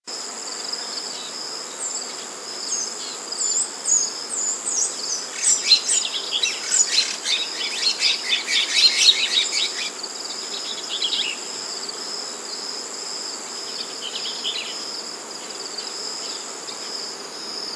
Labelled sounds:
Abert's Towhee (Melozone aberti)
- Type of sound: call, duet
- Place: Pintail Slough, Havasu NWR, Mohave County, Arizona, United States
- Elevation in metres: 140
- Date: 2014-07-29 08:05
- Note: High pass filter ran and amplified. Along a marshy canal with cottonwoods and mesquite planted on the edges otherwise surrounded by ag fields. Same individual as XC288434, while the Bell's Vireo in the background is the same as XC288432